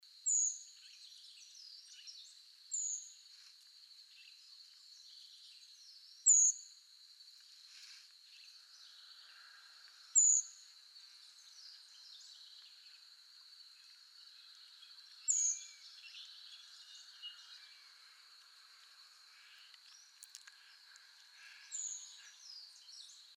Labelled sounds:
Brown Creeper (Certhia americana)
- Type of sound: call
- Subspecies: albescens
- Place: Mesa El Campanero, Yécora, Sonora, Mexico
- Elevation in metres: 1900
- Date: 2018-07-28 10:09